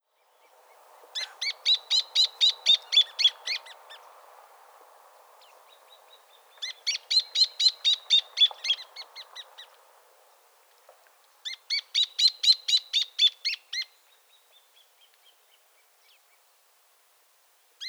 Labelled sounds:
Streak-fronted Thornbird (Phacellodomus striaticeps)
- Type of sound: song
- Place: Cuesta del Obispo, Salta, Argentina
- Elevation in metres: 1900
- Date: 2017-11-11 10:40
- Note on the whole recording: After the brief playback a pair started dueting, a third bird is audible in the background